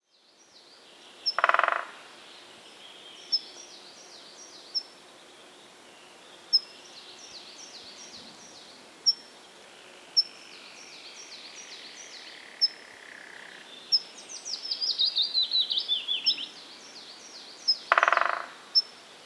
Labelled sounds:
Great Spotted Woodpecker (Dendrocopos major)
- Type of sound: drumming
- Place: Sipoonkorpi, Sipoo, Uusimaa, Finland
- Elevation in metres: 40
- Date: 2021-06-14 08:45